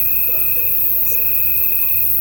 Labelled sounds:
Spotted Flycatcher (Muscicapa striata)
- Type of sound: nocturnal flight call
- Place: Sare, Pyrénées-Atlantiques, Nouvelle-Aquitaine, France
- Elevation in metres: 440
- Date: 2021-09-15 23:34